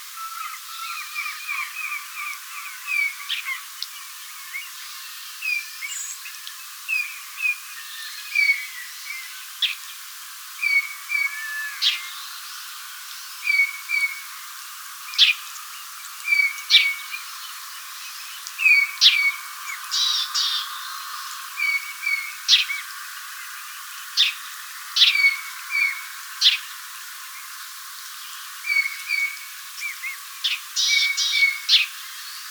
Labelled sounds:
Eurasian Bullfinch (Pyrrhula pyrrhula)
- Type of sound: call